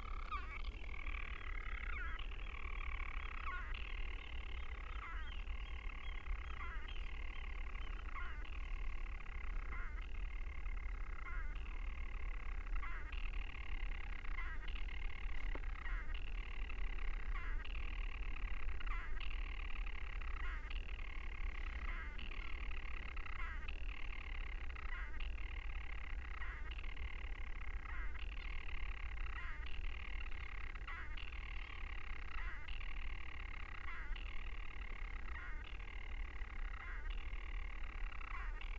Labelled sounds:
European Storm Petrel (Hydrobates pelagicus)
- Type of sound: song